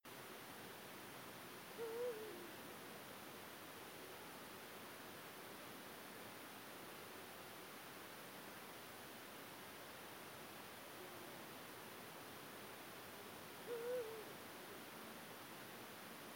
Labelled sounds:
Eurasian Eagle-Owl (Bubo bubo)
- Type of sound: song
- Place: Tierra de Trujillo (near La Aldea del Obispo), Cáceres, Extremadura, Spain
- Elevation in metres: 400
- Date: 2019-01-10 1:58